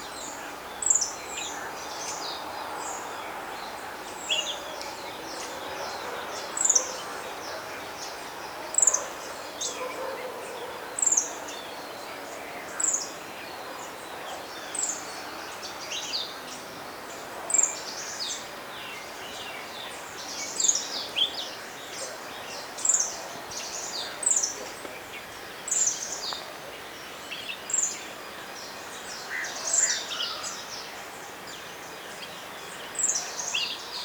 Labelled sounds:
Pale-billed Flowerpecker (Dicaeum erythrorhynchos)
- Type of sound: song